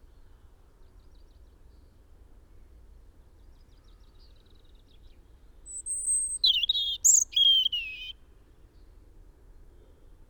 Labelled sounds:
European Robin (Erithacus rubecula)
- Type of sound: song